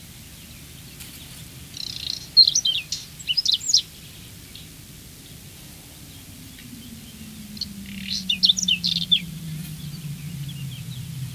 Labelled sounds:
Whinchat (Saxicola rubetra)
- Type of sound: song